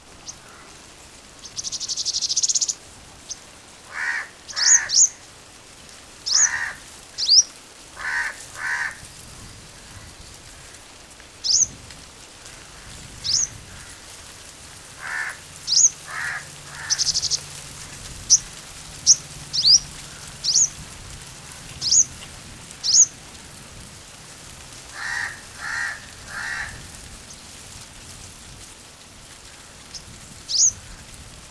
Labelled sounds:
Purple Sunbird (Cinnyris asiaticus)
- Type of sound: call
- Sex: male
- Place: Rann Riders, India
- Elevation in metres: 30
- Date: 2012-02-24 13:30
- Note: One male on flowers at the resort